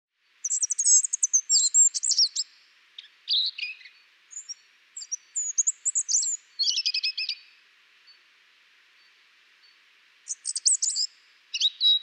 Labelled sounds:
Asian Brown Flycatcher (Muscicapa dauurica)
- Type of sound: song
- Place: Oketo Lake forest, Hokkaido, Japan
- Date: 2015-06-01 15:30